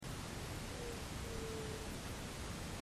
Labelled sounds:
White-tipped Dove (Leptotila verreauxi)
- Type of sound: song
- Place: PARNA da Lagoa do Peixe, Tavares, Rio Grande do Sul, Brazil
- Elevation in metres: 0
- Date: 2011-09-21 08:00